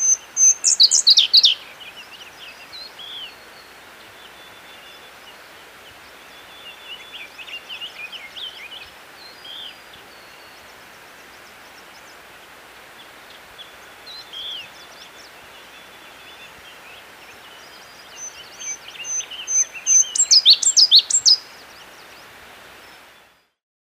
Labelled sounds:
Indian Blue Robin (Larvivora brunnea)
- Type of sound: song